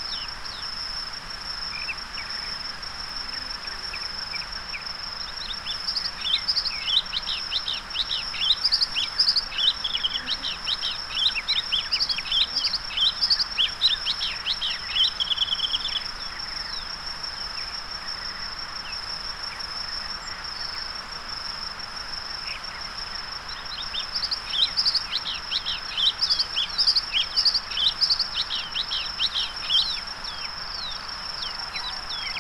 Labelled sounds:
Plumbeous Seedeater (Sporophila plumbea)
- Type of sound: song